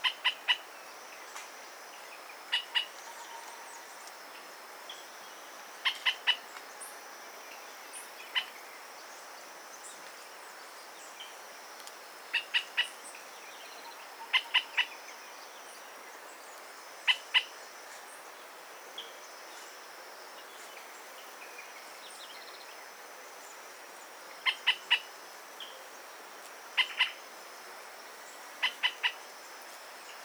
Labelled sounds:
Cabanis's Spinetail (Synallaxis cabanisi)
- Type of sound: song